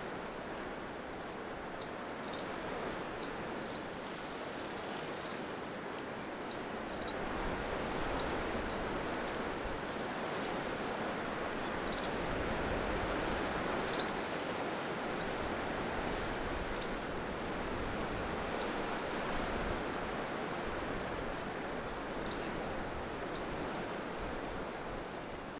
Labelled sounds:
Ochraceous Wren (Troglodytes ochraceus)
- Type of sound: song